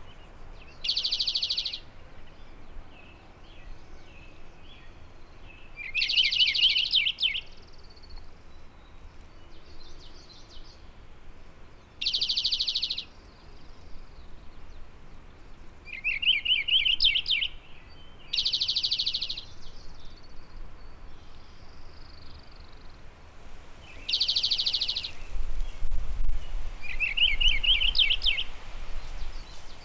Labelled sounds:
Spotted Towhee (Pipilo maculatus)
- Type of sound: song